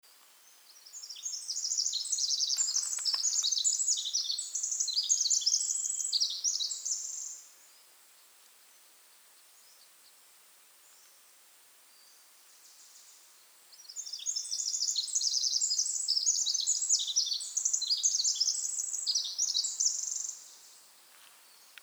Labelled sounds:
Pacific Wren (Troglodytes pacificus)
- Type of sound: song
- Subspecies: pacificus
- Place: Victoria, Capital, British Columbia, Canada
- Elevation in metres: 0
- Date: 2016-05-31 10:00
- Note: Recording in spring at Victoria harbour at Rainbow Park overlooking Colville Island